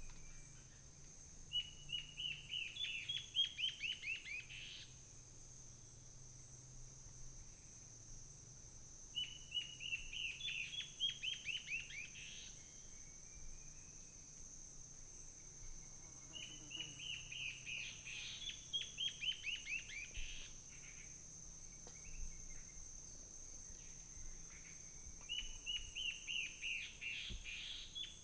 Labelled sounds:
Peruvian Warbling Antbird (Hypocnemis peruviana)
- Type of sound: song